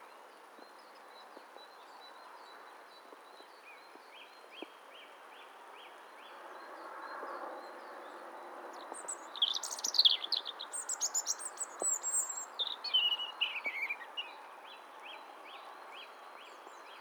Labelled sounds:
European Robin (Erithacus rubecula)
- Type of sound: song